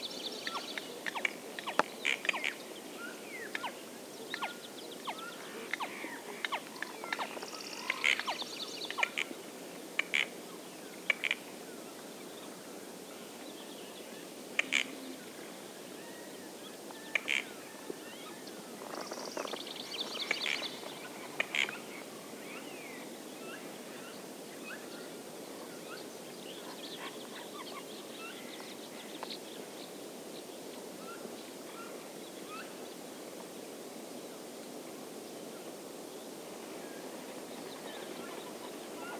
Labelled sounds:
Spotted Nutcracker (Nucifraga caryocatactes)
- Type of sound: call